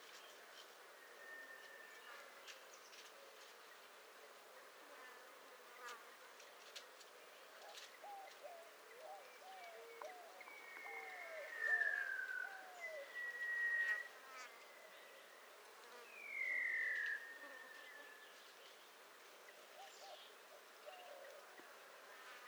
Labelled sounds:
Montezuma Quail (Cyrtonyx montezumae)